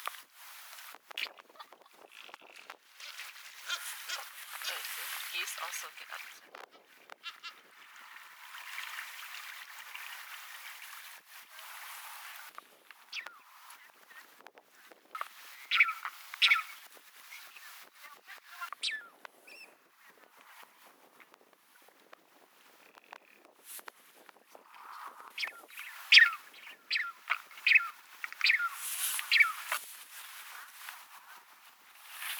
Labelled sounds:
Falkland Steamer Duck (Tachyeres brachypterus)
- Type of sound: call
- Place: West Point Island, Falkland Islands, United Kingdom
- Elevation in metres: 10
- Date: 2019-02-19 10:00
- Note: Calls of Kelp Goose at beginning before several calls from pair of Falkland Steamer Ducks, about 6 meters away, close to rocky shore